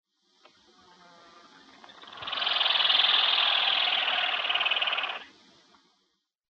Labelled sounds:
White-throated Crake (Laterallus albigularis)
- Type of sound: song
- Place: Laguna de Pedro Palo, Cundinamarca, Colombia
- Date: 2000-04-15 14:00
- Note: A cloudy and not windy day